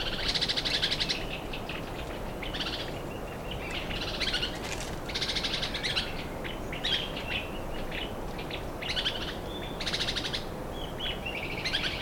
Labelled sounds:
Western Fire-eye (Pyriglena maura)